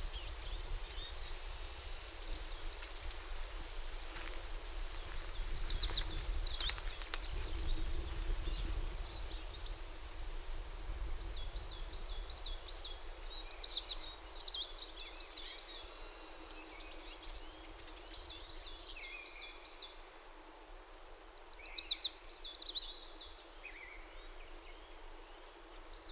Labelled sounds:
Eurasian Treecreeper (Certhia familiaris)
- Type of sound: song